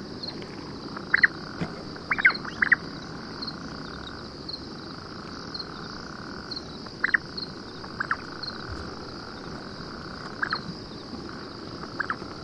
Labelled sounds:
Lichtenstein's Sandgrouse (Pterocles lichtensteinii)